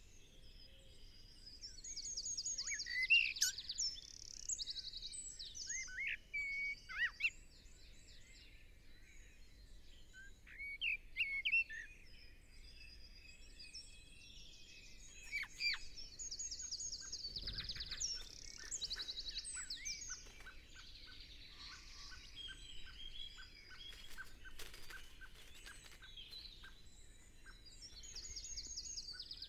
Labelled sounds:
Common Blackbird (Turdus merula)
- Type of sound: song